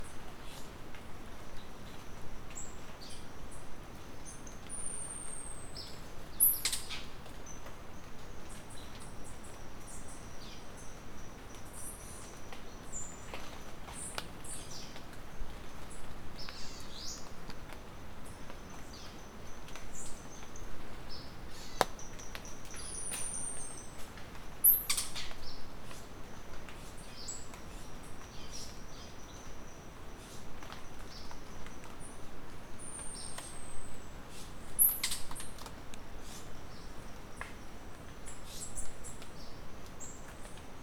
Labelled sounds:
Golden-winged Manakin (Masius chrysopterus)
- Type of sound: song
- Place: Reserva Natural río Ñambí, Vereda el Barro, Altaquer, Barbacoas, Nariño., Colombia
- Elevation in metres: 1100
- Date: 2014-02-06 09:56